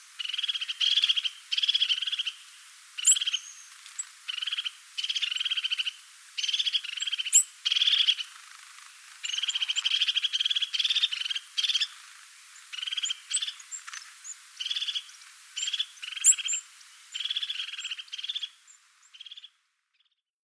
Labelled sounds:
European Crested Tit (Lophophanes cristatus)
- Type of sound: call